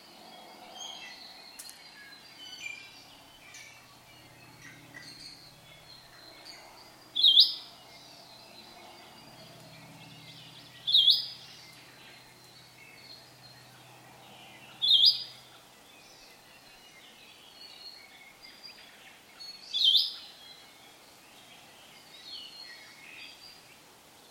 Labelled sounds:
Akiapolaau (Hemignathus wilsoni)
- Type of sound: call